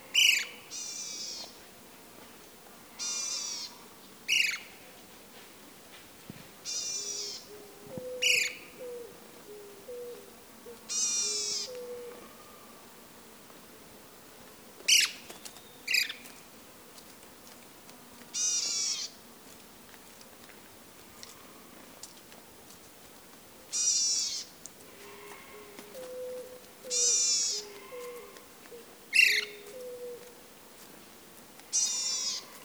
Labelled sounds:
Streak-headed Woodcreeper (Lepidocolaptes souleyetii)